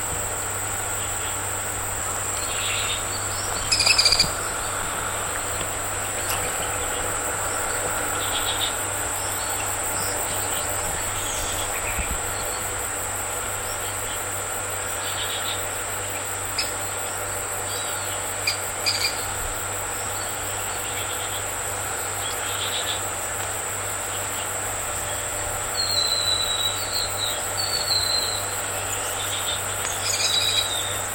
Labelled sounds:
Sunda Pygmy Woodpecker (Yungipicus moluccensis)
- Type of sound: call, song
- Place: Tabin Wildlife Preserve, Lahad Datu, Sabah, Malaysia
- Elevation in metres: 280
- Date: 2013-08-24 13:30
- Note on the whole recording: Next to the lodge so some generator noise